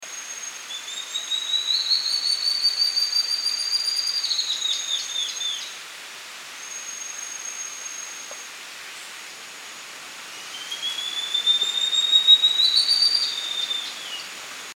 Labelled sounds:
Ocellated Antbird (Phaenostictus mcleannani)
- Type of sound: song
- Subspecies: mcleannani
- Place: Cerro Pirre (middle), Panama
- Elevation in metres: 600
- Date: 2016-12-15